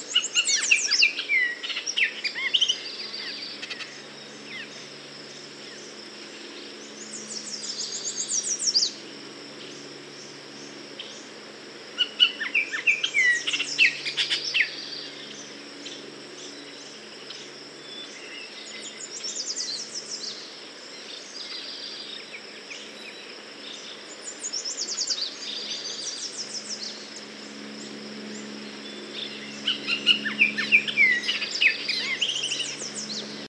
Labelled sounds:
Bullock's Oriole (Icterus bullockii)
- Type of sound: song